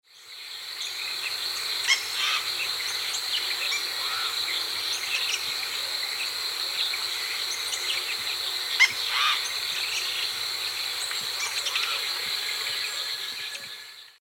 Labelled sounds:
Little Cuckoo (Coccycua minuta)
- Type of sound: call, double-noted call
- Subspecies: gracilis
- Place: Los Ríos: 'Río Palenque Science Center', Ecuador
- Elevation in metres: 200
- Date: 1995-12-02 18:00